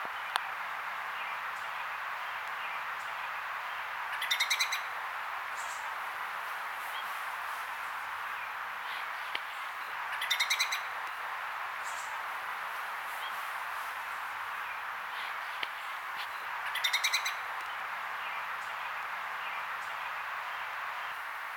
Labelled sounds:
American Robin (Turdus migratorius)
- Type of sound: song
- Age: adult
- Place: Swan Lake, Victoria, Vancouver Island, BC, Canada
- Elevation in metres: 10
- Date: 2022-05-04 17:00